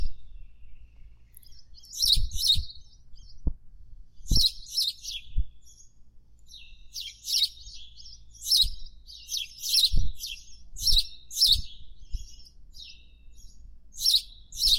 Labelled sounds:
Spanish Sparrow (Passer hispaniolensis)
- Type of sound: call
- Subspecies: hispaniolensis
- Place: San Juan (Arico), Tenerife, Canary Islands, Spain
- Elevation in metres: 240
- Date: 2019-05-12 11:30